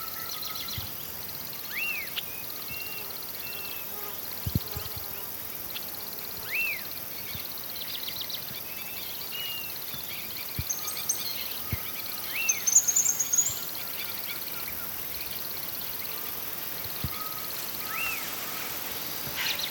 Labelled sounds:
Chilean Elaenia (Elaenia chilensis)
- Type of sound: call
- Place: Estancia Garay Cué, San Alfredo, Concepción, Paraguay
- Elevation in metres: 160
- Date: 2014-09-16 08:30